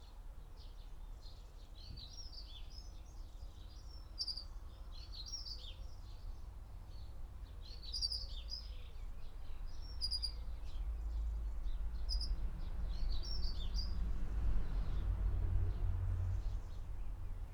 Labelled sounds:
Dunnock (Prunella modularis)